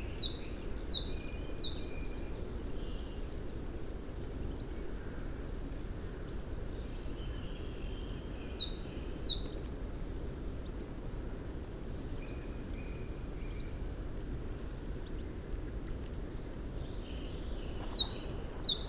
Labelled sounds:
Common Chiffchaff (Phylloscopus collybita)
- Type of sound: song